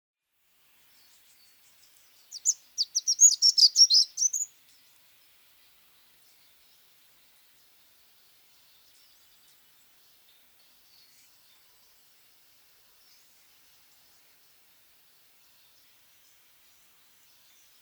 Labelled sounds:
Townsend's Warbler (Setophaga townsendi)
- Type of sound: song
- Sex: male
- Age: adult
- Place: Bird and Butterfly Garden, Tijuana River Valley Regional Park, San Diego Co, California, United States
- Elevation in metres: 10
- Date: 2022-03-24 08:28